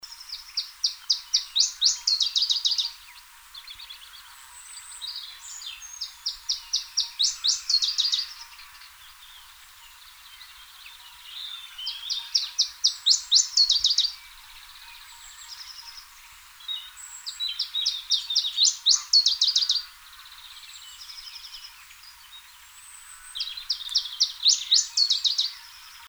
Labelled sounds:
Iberian Chiffchaff (Phylloscopus ibericus)
- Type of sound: song
- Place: Ervedal, Avis, Portalegre, Portugal
- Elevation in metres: 200
- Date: 2019-04-16 10:30